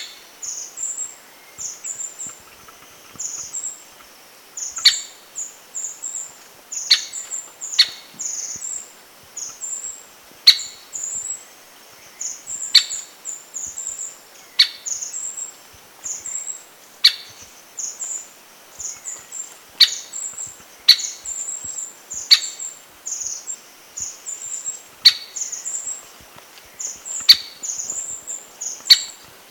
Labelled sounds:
Darjeeling Woodpecker (Dendrocopos darjellensis)
- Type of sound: call